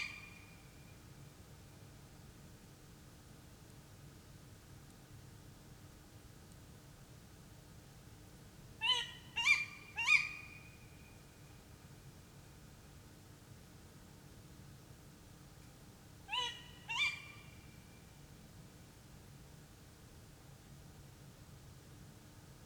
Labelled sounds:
Tawny Owl (Strix aluco)
- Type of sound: call